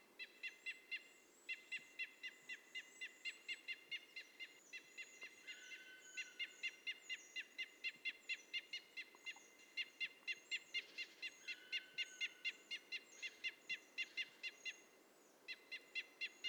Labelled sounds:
Red Crossbill (Loxia curvirostra)